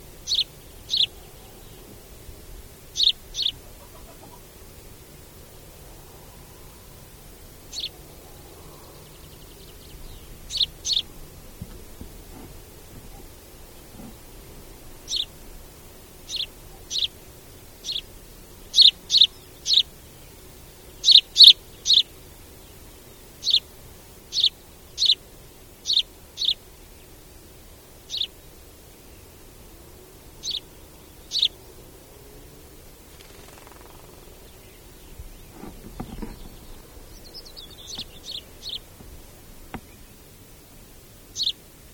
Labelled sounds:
House Sparrow (Passer domesticus)